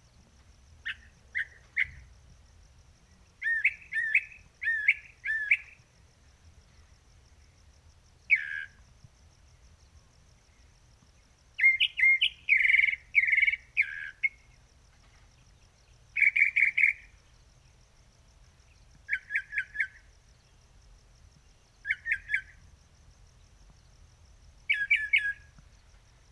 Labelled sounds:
Northern Mockingbird (Mimus polyglottos)
- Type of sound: song